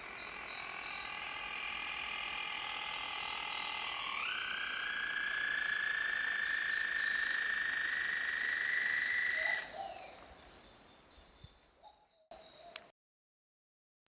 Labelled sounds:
Cinnamon-rumped Foliage-gleaner (Philydor pyrrhodes)
- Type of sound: song